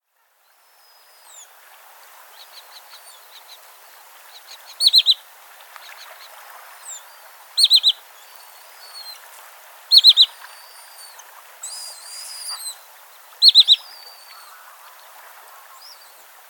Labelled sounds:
Wood Sandpiper (Tringa glareola)
- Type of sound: call
- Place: Hällögern; Västerbotten, Sweden
- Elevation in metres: 0
- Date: 2020-07-29 04:30